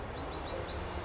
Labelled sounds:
Great Tit (Parus major)
- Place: Ussac, Corrèze, Nouvelle-Aquitaine, France
- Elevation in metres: 170
- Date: 2020-11-21 16:30
- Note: Mésange ?